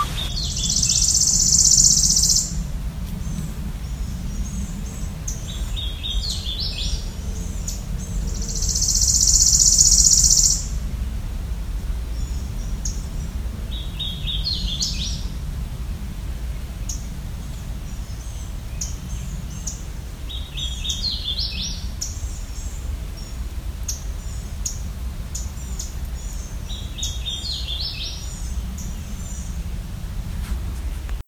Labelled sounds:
Worm-eating Warbler (Helmitheros vermivorum)
- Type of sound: call, song
- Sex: male
- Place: Devil's Eyebrow Natural Area, Benton County, Arkansas, United States
- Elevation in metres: 480
- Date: 2017-05-09 13:30
- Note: Recorded with iPhone SE. Amplification used in Audacity. Same bird as XC383681